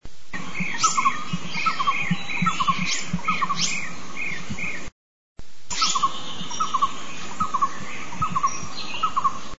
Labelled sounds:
Moustached Barbet (Psilopogon incognitus)
- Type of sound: song
- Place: Khao Yai National Park, Nakhon Ratchasima, Thailand